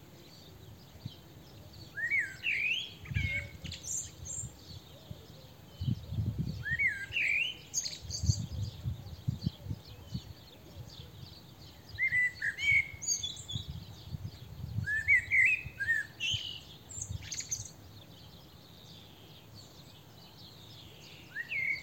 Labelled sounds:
Common Blackbird (Turdus merula)
- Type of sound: song